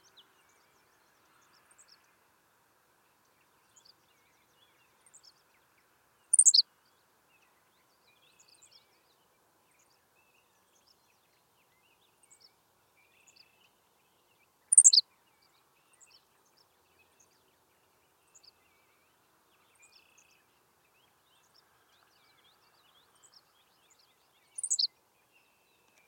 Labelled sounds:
Henslow's Sparrow (Centronyx henslowii)
- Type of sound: song